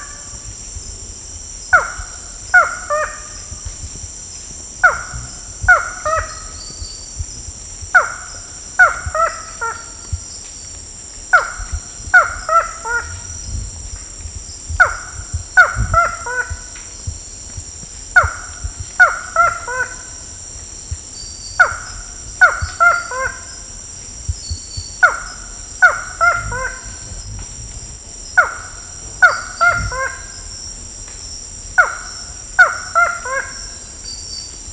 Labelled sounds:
Cryptic Forest Falcon (Micrastur mintoni)
- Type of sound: song